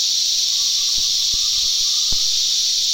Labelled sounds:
Undulated Tinamou (Crypturellus undulatus)
- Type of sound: call, song
- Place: Cocha Torta, Cocha Cashu Research Station, Manu National Park, Peru
- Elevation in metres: 320
- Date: 2019-02-02 06:00
- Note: calls repeated for a period of time